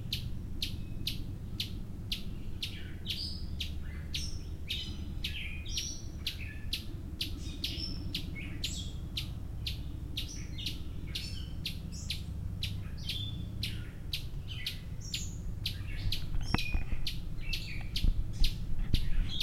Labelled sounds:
Ovenbird (Seiurus aurocapilla)
- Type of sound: alarm call